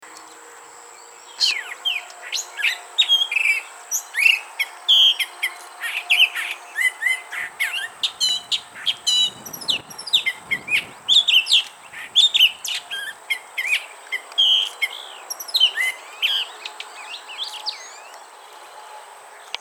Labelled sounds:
Long-billed Thrasher (Toxostoma longirostre)
- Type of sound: song
- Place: Three Rivers, Live Oak County, Texas, United States
- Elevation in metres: 60
- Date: 2014-04-23 08:49
- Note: This particular song bout is "only" 17-18 sec. long. Other songs given by this individual were >60 sec